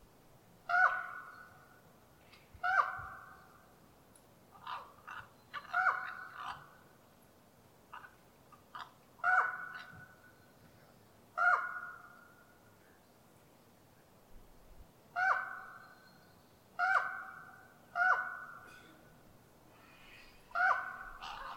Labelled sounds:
Northern Raven (Corvus corax)
- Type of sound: call